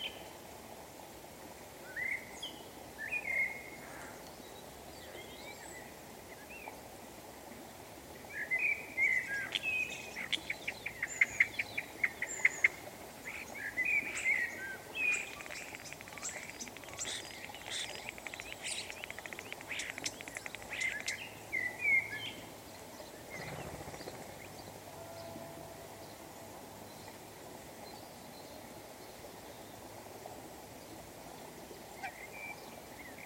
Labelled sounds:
Common Starling (Sturnus vulgaris)